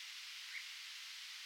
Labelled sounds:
European Nightjar (Caprimulgus europaeus)
- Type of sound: call, flight call
- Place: Lessebo Municipality, Kronoberg County, Sweden
- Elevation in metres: 140
- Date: 2023-05-29 00:30